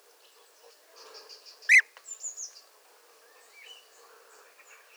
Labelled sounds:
European Bee-eater (Merops apiaster)
- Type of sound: flight call
- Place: Ervedal, Avis, Portalegre, Portugal
- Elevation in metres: 200
- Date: 2022-08-25 11:00